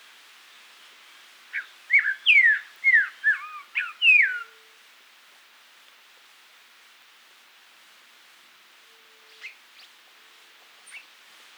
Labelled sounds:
Blue-grey Saltator (Saltator coerulescens)
- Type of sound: song
- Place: Rio Araguaia, Parque Estadual do Cantão, Pium, Tocantins, Brazil
- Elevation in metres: 160
- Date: 1999-09-20 10:30
- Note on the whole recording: DCB 278-20